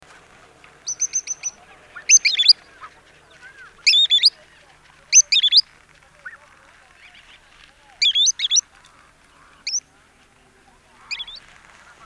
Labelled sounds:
Green Sandpiper (Tringa ochropus)
- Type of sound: call
- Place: Dinsho wetlands, Ethiopia
- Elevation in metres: 3000
- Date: 2014-12-31 16:50
- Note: calls from a bird flushing from a small creek in an open, grassy plain and near a small wetland